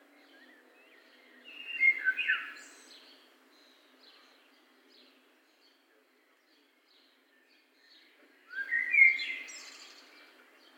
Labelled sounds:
Common Blackbird (Turdus merula)
- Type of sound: song